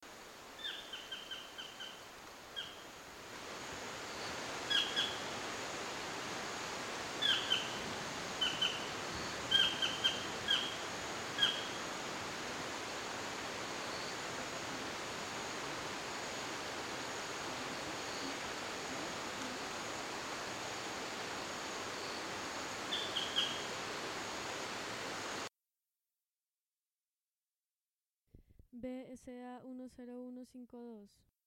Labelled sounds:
Yellow-throated Toucan (Ramphastos ambiguus)
- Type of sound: song
- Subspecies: ambiguus
- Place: Alto río Yurayaco, La Esmeralda, San José de la Fragua, Caquetá, Colombia
- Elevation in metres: 1000
- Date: 2000-09-03